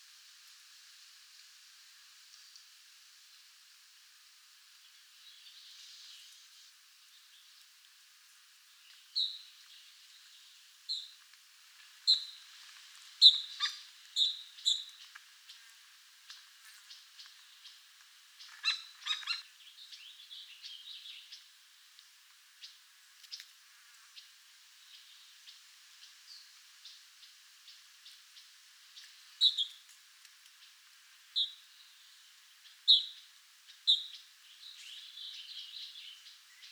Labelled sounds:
Canyon Wren (Catherpes mexicanus)